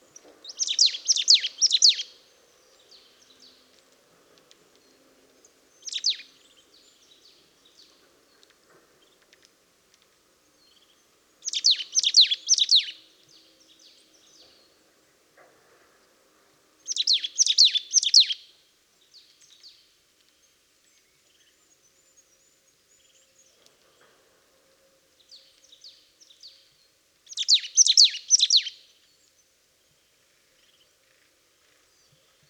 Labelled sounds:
Marsh Tit (Poecile palustris)
- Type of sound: call, flight call, song, subsong, squeaky calls
- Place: Saint-Pierre, Jura, Bourgogne-Franche-Comté, France
- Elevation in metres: 900
- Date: 2022-03-08 16:30